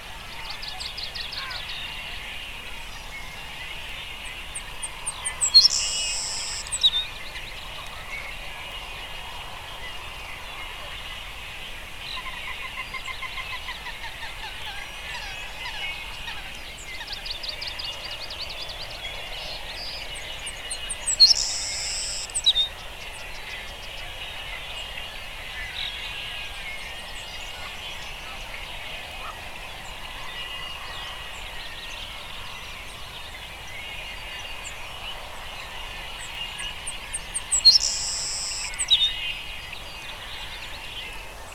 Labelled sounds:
Savannah Sparrow (Passerculus sandwichensis)
- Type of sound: song